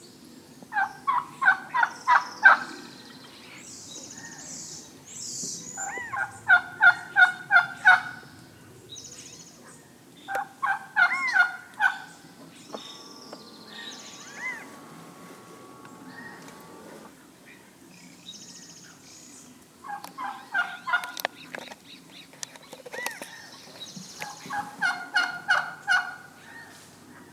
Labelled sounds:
Wild Turkey (Meleagris gallopavo)
- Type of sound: call